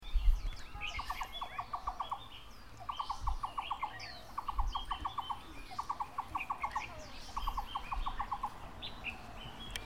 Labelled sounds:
Chinese Barbet (Psilopogon faber)
- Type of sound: song
- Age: adult
- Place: Shimen Forest Park, China
- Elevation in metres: 500
- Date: 2020-03-08 17:00